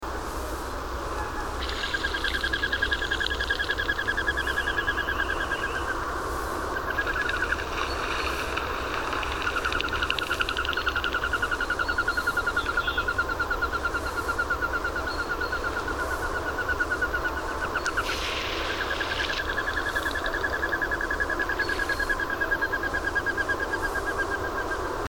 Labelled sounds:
Common Goldeneye (Bucephala clangula)
- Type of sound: Wingsound
- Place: Båtfors, Uppland, Sweden
- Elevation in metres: 0
- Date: 1992-03-21 10:00